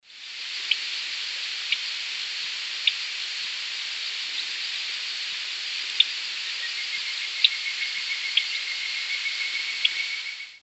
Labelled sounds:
Black-backed Water Tyrant (Fluvicola albiventer)
- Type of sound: call
- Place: PN Chaco, Chaco, Argentina